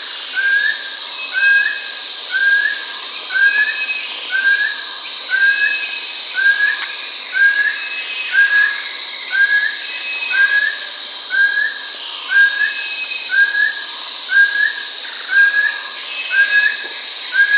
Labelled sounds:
Rufous-collared Kingfisher (Actenoides concretus)
- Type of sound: song